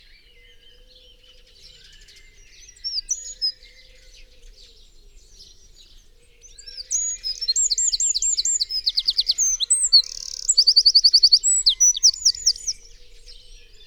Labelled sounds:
Eurasian Wren (Troglodytes troglodytes)
- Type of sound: song
- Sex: male
- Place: Ryedale District (near Helperthorpe), North Yorkshire, England, United Kingdom
- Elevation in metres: 80
- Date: 2013-05-19 06:13